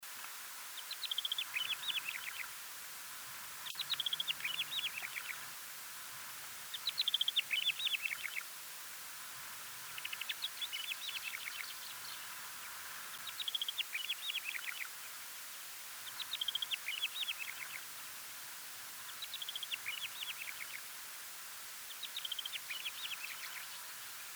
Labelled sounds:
Red Lark (Calendulauda burra)
- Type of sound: song, song display flight
- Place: Koa Dunes (near Aggeneys), Namakwa, Northern Cape, South Africa
- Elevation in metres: 850
- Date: 2019-10-25 07:24